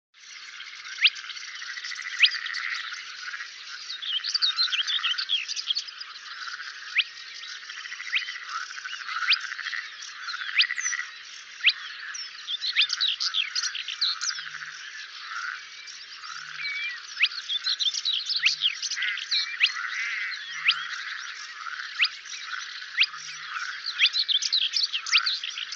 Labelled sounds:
Spotted Crake (Porzana porzana)
- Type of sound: song
- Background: kikkers)
- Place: Zeebrugge Achterhaven West-Vlaanderen, Belgium
- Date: 2009-05-31 05:10